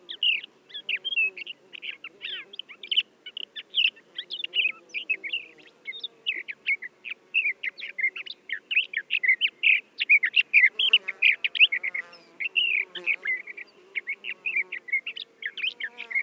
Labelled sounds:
Sage Thrasher (Oreoscoptes montanus)
- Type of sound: song